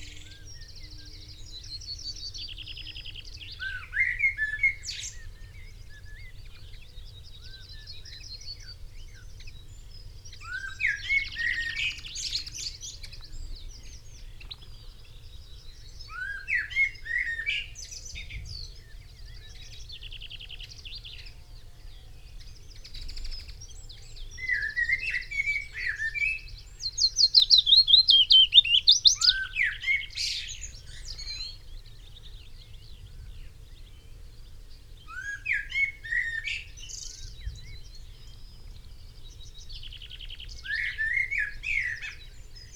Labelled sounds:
Common Blackbird (Turdus merula)